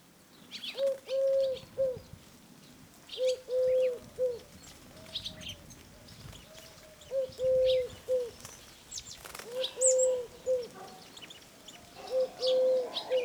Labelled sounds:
Eurasian Collared Dove (Streptopelia decaocto)
- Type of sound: call, song
- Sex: female, male
- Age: adult
- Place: Gmina Krzemieniewo (near Bojanice), Powiat leszczyński, Wielkopolskie, Poland
- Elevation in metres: 100
- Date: 2022-08-14 09:49
- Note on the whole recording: Small old orchard in a small village adjacent to small cow and pig farm. Territorial pair singing from a birch in orchard. Very likely male sitting on a birch and female land very close at 0:30. Very likely female song at 2:37, 2:43, 2:50, 3:03, 3:10, 3:16, 3:21, 3:29, 3:43, 3:49, 4:26, 4:33, 4:39, 4:46, 4:49, 4:58. Duetting at 2:56. Very likely male singing at 3:54 - 4.20. No edit. Strong interference with Parus major. The same bird (probably male) as on XC820045. Pig farm noise